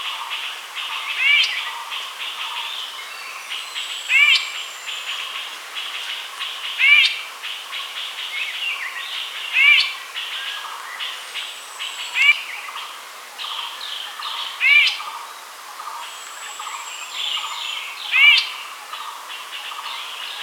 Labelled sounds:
Grey-eyed Bulbul (Iole propinqua)
- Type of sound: call